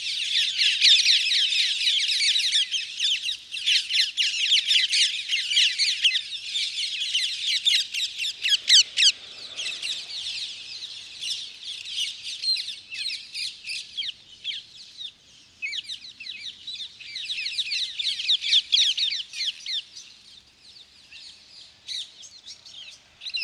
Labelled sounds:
Rose-ringed Parakeet (Psittacula krameri)
- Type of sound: call